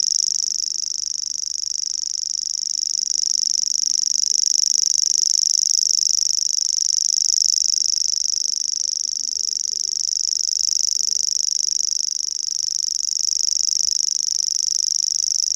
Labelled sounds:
Common Grasshopper Warbler (Locustella naevia)
- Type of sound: song